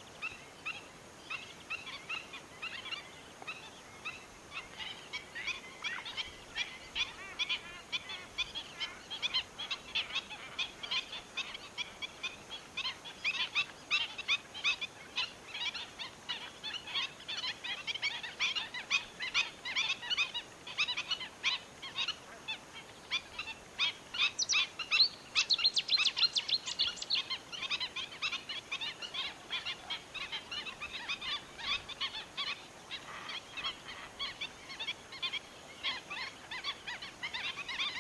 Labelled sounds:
Black-winged Stilt (Himantopus himantopus)
- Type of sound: call